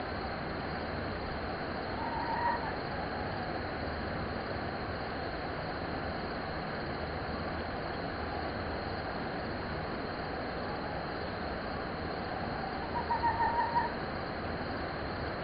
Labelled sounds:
Tawny Owl (Strix aluco)
- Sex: male
- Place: Albussac, Corrèze, Nouvelle-Aquitaine, France
- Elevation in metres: 440
- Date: 2021-05-10 22:20
- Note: Mâle aux allures de Tengmalm